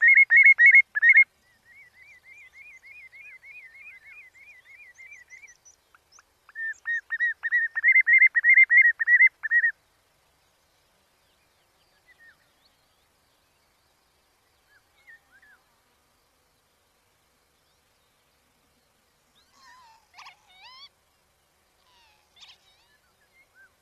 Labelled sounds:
Common Redshank (Tringa totanus)